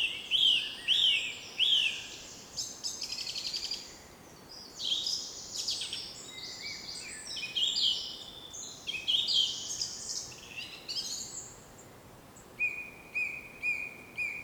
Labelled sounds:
Song Thrush (Turdus philomelos)
- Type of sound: song